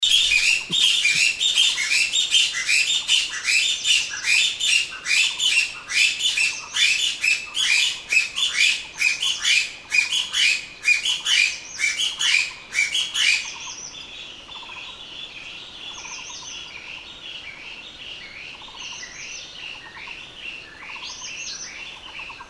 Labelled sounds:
Taiwan Bamboo Partridge (Bambusicola sonorivox)
- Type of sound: call, song
- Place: Aowanda, Nantou County, Taiwan
- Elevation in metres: 1300
- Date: 2014-05-01 10:58
- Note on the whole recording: The first notes of the song are missing; after the song are a series of quiet calls from a pair of birds. The same pair as on XC188333